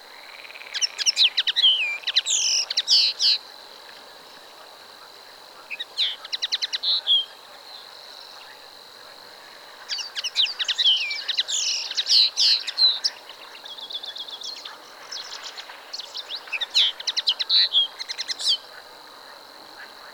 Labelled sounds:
Common Linnet (Linaria cannabina)
- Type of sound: song